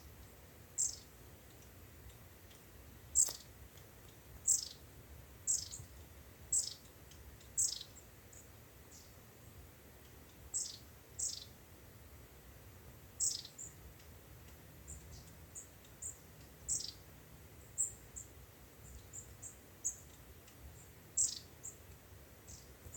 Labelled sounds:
Long-tailed Tit (Aegithalos caudatus)
- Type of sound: call
- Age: adult
- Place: Gmina Leszno (near Korfowe), Warsaw West County, Masovian Voivodeship, Poland
- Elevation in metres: 100
- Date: 2023-10-11 11:30
- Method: in the hand
- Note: flock of A. caudatus: 15-20 in